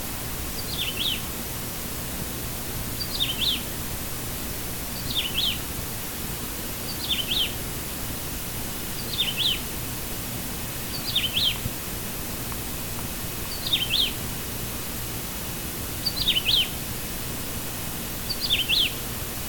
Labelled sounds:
Puerto Rican Vireo (Vireo latimeri)
- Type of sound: song
- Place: Maricao Forest, Puerto Rico
- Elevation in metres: 450
- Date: 1994-04-28